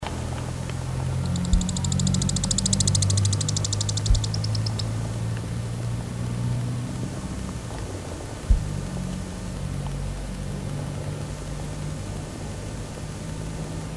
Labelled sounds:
Plain-mantled Tit-Spinetail (Leptasthenura aegithaloides)
- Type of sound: song
- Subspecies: berlepschi
- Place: Salta: Los Colorados (5), PN Cardones, Argentina
- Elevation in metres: 2800
- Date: 2019-11-17 08:20